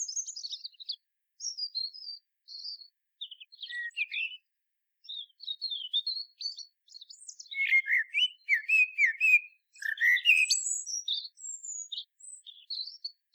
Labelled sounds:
Common Blackbird (Turdus merula)
- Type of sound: song